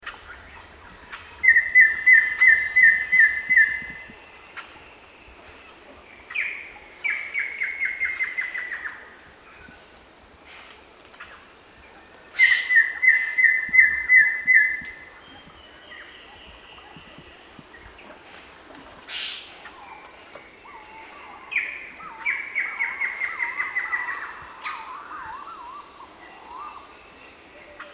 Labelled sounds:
Goeldi's Antbird (Percnostola goeldii)
- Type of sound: song
- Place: Rio Chandless - Parque Estadual Chandless, Manoel Urbano - Acre, Brazil
- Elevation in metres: 180
- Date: 2019-05-07 07:00